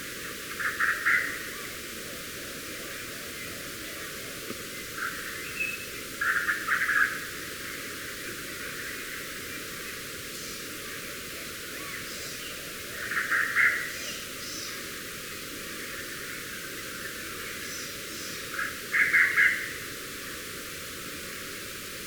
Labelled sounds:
Little Greenbul (Eurillas virens)
- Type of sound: song
- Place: Suni camp, Chita Forest, southern Udzungwa Scarp, Tanzania
- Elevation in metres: 1502
- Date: 2019-07-14 17:15